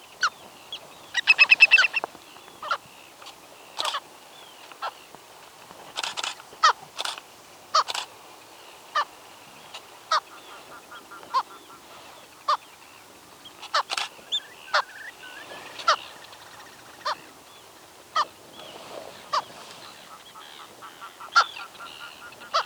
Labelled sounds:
Parasitic Jaeger (Stercorarius parasiticus)
- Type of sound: alarm call
- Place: Eastern Region, Iceland
- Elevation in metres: 10
- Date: 2018-08-02 20:00